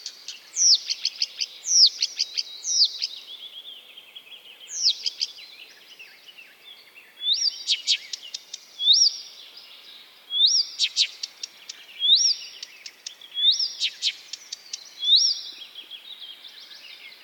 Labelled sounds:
Blyth's Reed Warbler (Acrocephalus dumetorum)
- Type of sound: song